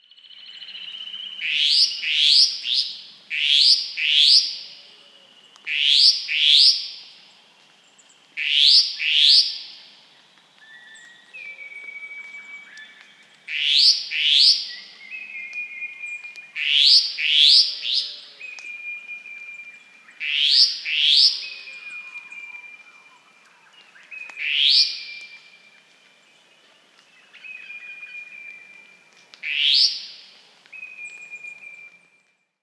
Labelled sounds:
Restless Flycatcher (Myiagra inquieta)
- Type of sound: call
- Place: Tomingley Rd, Dryandra Woodland, Western Australia, Australia
- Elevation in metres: 340
- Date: 2017-07-31 08:00